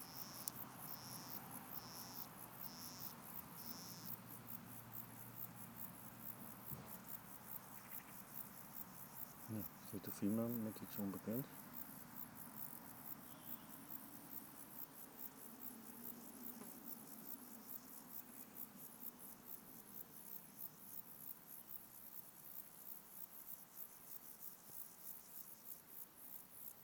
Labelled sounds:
Basque Bush-cricket (Zeuneriana abbreviata)
- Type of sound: calling song
- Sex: male
- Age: adult
- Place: (Pyrénées Atlantiques) Buzy, Tourbiere d’ Ourte et Serruse, 24VII2021 loc 1, France
- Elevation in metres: 368
- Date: 2021-07-24 14:01